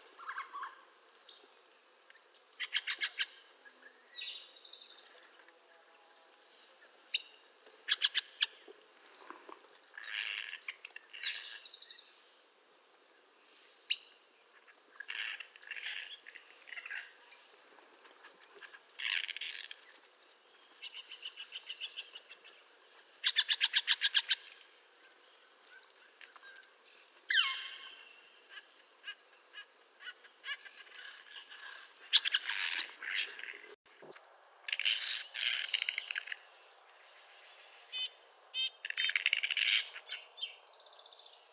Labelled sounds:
Steller's Jay (Cyanocitta stelleri)
- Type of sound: call